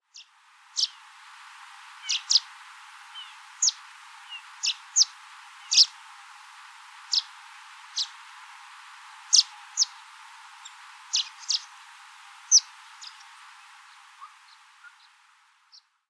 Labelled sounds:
Scaly-feathered Weaver (Sporopipes squamifrons)
- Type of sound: call
- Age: adult
- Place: City of Matlosana (near Klerksdorp), Southern DC, North West, South Africa
- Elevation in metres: 1400
- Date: 2021-05-15 16:00
- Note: Small flock calling to each other as they foraged in low bushes alongside gravel road